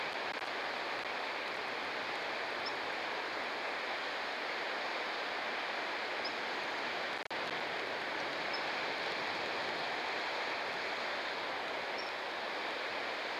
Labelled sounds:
Black Redstart (Phoenicurus ochruros)
- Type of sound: nocturnal flight call
- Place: Île-de-Sein, Finistère, Bretagne, France
- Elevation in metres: 0
- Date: 2019-10-06 01:00